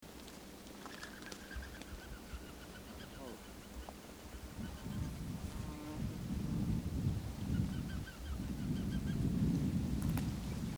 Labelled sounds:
Yellow-eyed Pigeon (Columba eversmanni)
- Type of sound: wing whirr
- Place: Muslim Cemetery, Zheltorangghy (Zhelturanga), Ile Delta, Kazakhstan
- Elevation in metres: 350
- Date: 2007-05-11 10:00